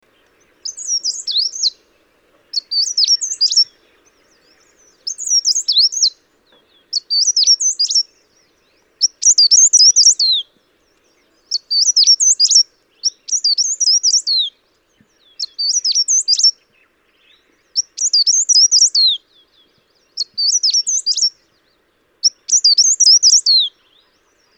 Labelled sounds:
Grey-hooded Warbler (Phylloscopus xanthoschistos)
- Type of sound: song
- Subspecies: xanthoschistos
- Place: Devalsari, Uttarakhand, India
- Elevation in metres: 1640
- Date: 2018-03-17 06:11
- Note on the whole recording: Semi-dark still, this is one of a series of three recordings of the same individual